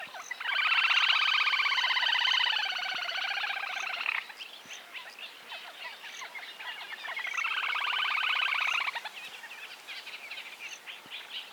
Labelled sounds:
Little Grebe (Tachybaptus ruficollis)
- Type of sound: call, duet
- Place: Etang de Capestang (near Montels), Hérault, Occitanie, France
- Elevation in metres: 0
- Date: 2022-05-17 18:30